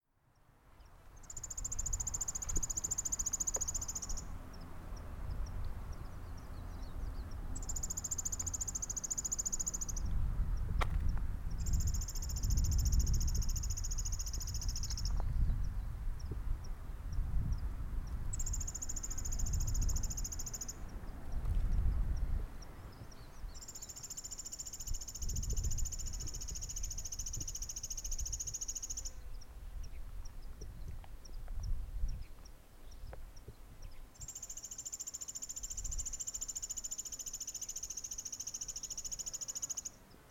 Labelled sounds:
Arabian Babbler (Argya squamiceps)
- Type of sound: call
- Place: Wadi near Masafi, Ras al Khaimah, United Arab Emirates
- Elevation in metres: 550
- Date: 2020-03-17 14:30
- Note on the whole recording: Group of 3 close in low tree, giving tittering calls